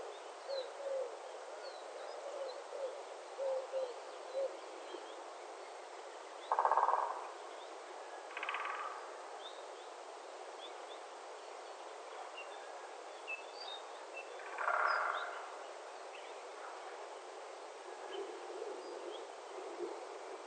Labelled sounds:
Great Spotted Woodpecker (Dendrocopos major)